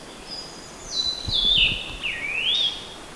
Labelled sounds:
Spot-throat (Modulatrix stictigula)
- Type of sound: song
- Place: Nyamigado camp (and day trips from here), Mafwemiro forest, Mpwapwa, Dodoma Region, Tanzania
- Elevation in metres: 2001
- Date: 2019-06-14 14:05